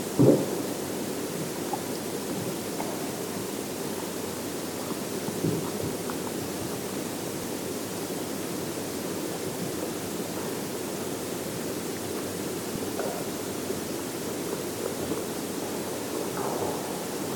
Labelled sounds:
Tawny Owl (Strix aluco)
- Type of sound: song